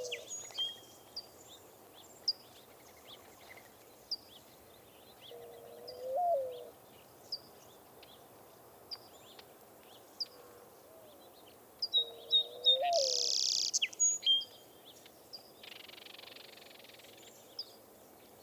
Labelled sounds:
Mourning Dove (Zenaida macroura)
- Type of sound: song